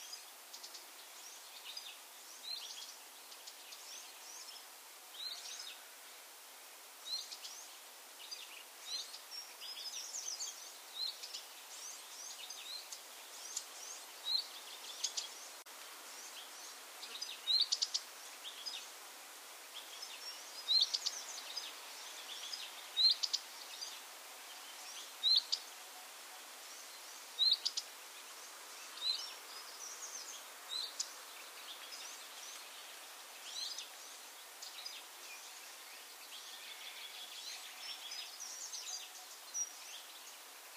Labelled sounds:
Common Redstart (Phoenicurus phoenicurus)
- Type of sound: call